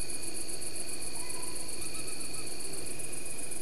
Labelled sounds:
Bar-tailed Godwit (Limosa lapponica)
- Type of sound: nocturnal flight call
- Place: Sare, Pyrénées-Atlantiques, Nouvelle-Aquitaine, France
- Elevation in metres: 440
- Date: 2022-08-26 21:54